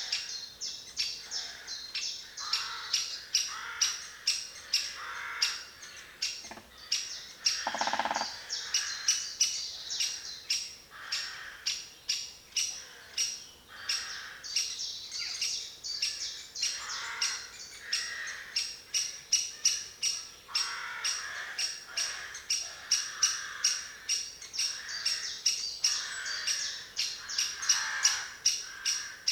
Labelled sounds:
Great Spotted Woodpecker (Dendrocopos major)